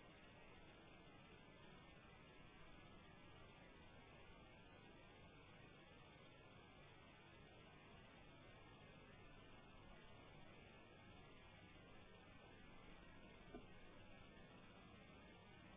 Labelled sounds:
Blakiston's Fish Owl (Bubo blakistoni)
- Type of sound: duet